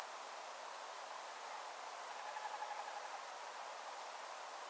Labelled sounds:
Tawny Owl (Strix aluco)
- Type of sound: nocturnal flight call
- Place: Bremerhaven, Bremen, Germany
- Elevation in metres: 10
- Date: 2020-11-05 05:00
- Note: pulsed hooting